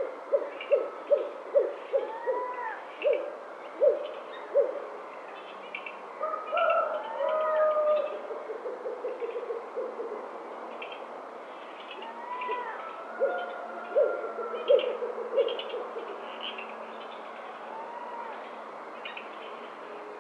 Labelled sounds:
Mottled Owl (Strix virgata)